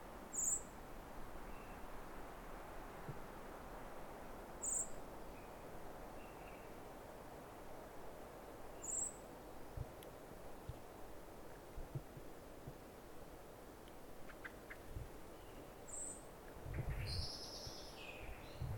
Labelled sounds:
Common Blackbird (Turdus merula)